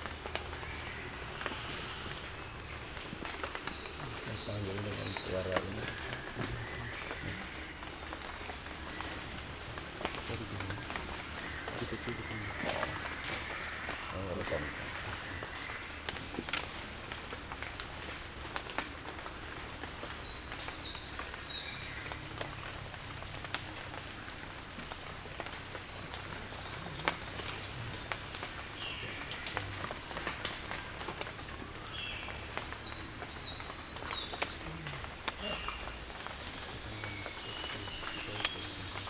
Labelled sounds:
Pale-billed Sicklebill (Drepanornis bruijnii)
- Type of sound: song